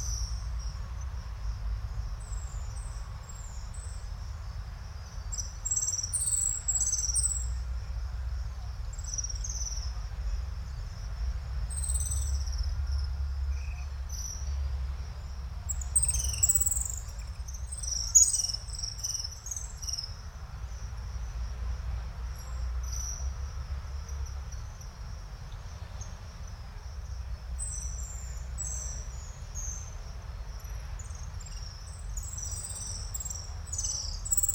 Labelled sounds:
Little Swift (Apus affinis)